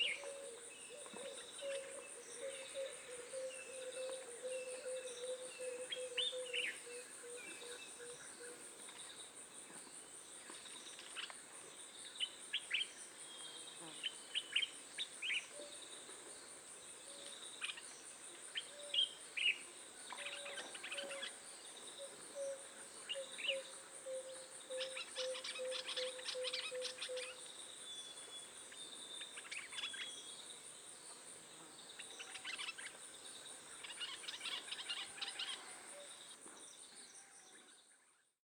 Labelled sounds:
Common Bulbul (Pycnonotus barbatus)
- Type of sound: call